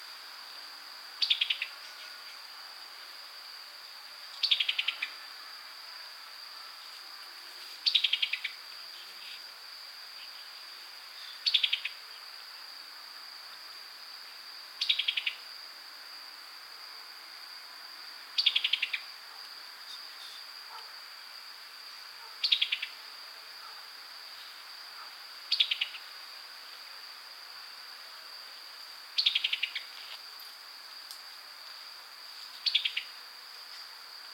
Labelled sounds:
Summer Tanager (Piranga rubra)
- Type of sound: call
- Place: Parque Ecologico Jacarandes de Cayala, Guatemala
- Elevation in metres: 1400
- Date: 2017-12-02 17:28
- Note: A Summer Tanager calls near the trailhead